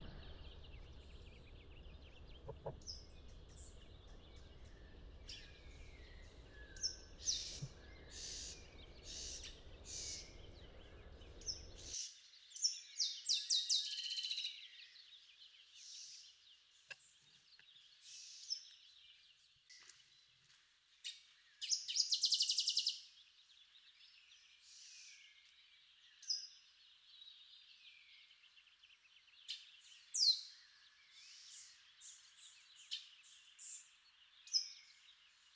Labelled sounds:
White-throated Towhee (Melozone albicollis)
- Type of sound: dawn song
- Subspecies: albicollis
- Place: MEX, Oax, oaxaca Jardin Botanico, Mexico
- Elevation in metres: 1600
- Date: 2023-06-25 05:55